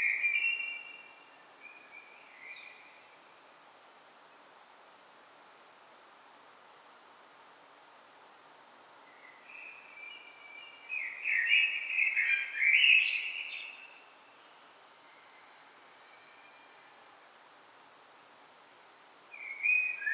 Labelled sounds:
Common Blackbird (Turdus merula)
- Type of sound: song